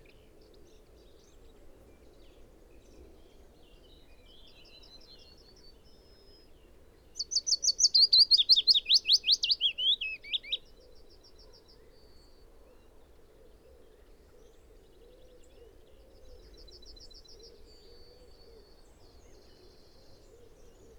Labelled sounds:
Willow Warbler (Phylloscopus trochilus)
- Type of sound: song